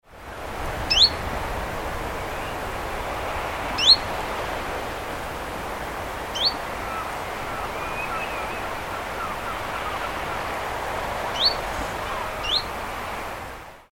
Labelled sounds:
Common Chiffchaff (Phylloscopus collybita)
- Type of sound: call
- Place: Enseada de Espiñeiro, Arousa, Pontevedra, Galicia, Spain
- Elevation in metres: 0
- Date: 2021-12-04 15:30